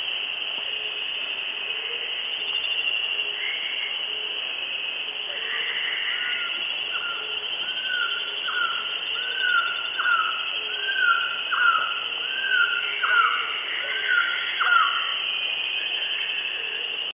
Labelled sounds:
White-tipped Quetzal (Pharomachrus fulgidus)
- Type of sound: song